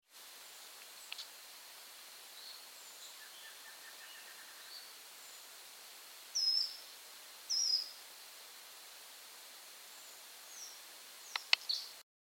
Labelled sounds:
Ochre-lored Flatbill (Tolmomyias flaviventris)
- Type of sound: song
- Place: Belo Oriente, Minas Gerais, Brazil
- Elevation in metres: 260
- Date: 2014-03-15 10:00